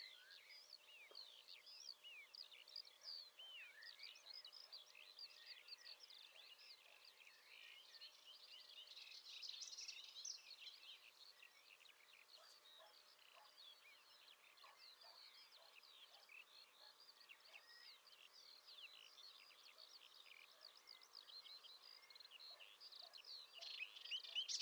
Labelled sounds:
Melodious Warbler (Hippolais polyglotta)
- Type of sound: song